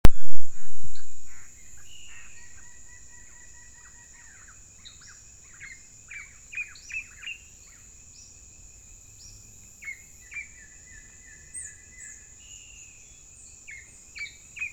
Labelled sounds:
Black Antbird (Cercomacroides serva)
- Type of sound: song
- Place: CICRA, PE, Peru
- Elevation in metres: 350
- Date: 2007-06-11 08:56
- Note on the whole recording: Habitat: Bamboo/Carizzo. Weather: Warm, cloudy. Perch height: 1.5m. Distance to observer: 4m. Id-ed by: Voice. Sex of main vocalizer: M. Number vocalizing: 1